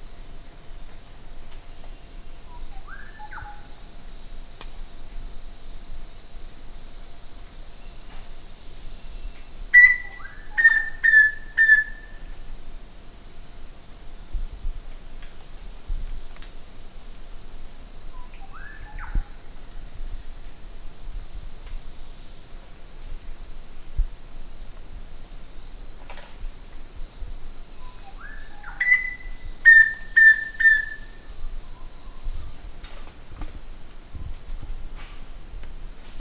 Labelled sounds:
Black-faced Antthrush (Formicarius analis)
- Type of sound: song